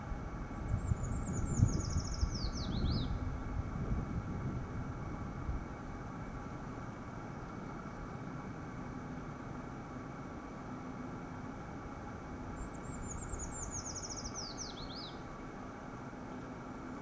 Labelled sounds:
Eurasian Treecreeper (Certhia familiaris)
- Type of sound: song
- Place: Dubna, Gorod Dubna, Moscow Oblast, Russian Federation
- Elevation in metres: 130
- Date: 2024-03-22 10:59